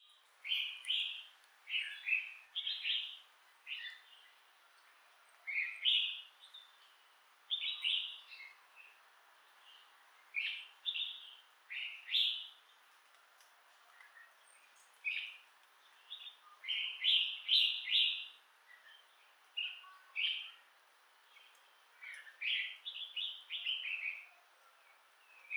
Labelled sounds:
Red-whiskered Bulbul (Pycnonotus jocosus)
- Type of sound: call
- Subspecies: pattani
- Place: Ban Vatnak, Vientiane Prefecture, Laos
- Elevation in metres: 180
- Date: 2020-08-15 17:00